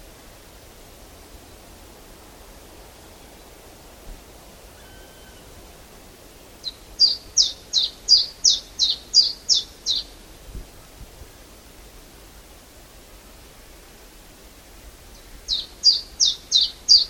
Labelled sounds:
Common Chiffchaff (Phylloscopus collybita)
- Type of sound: song